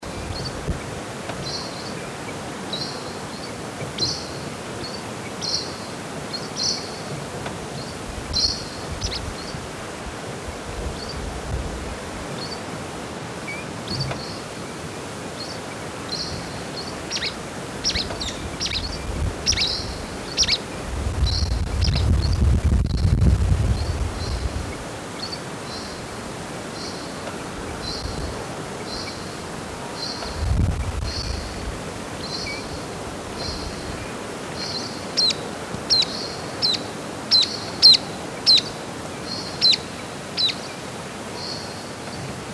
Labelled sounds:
Brown-backed Chat-Tyrant (Ochthoeca fumicolor)
- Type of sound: dawn song
- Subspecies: brunneifrons
- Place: Pichincha: 1.5 km NW Papallacta Pass, Ecuador
- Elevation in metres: 3900
- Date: 1999-10-11 05:30